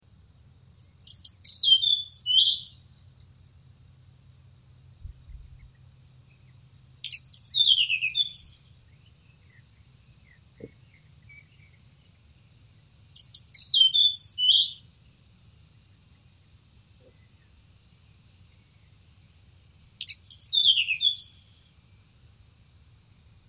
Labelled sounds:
Hainan Blue Flycatcher (Cyornis hainanus)
- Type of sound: song
- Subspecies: hainanus
- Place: Shenzhen Shi, Guangdong Sheng, China
- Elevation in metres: 280
- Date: 2015-05-31 07:30